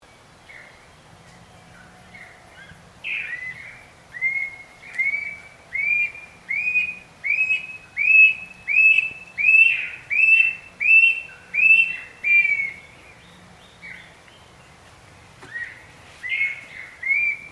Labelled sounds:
Grey-hooded Attila (Attila rufus)
- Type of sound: song
- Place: Teresópolis, Rio de Janeiro, Brazil
- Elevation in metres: 1200
- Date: 2017-10-19 15:30
- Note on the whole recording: From canopy of mature Atlantic rain forest, about 80ft away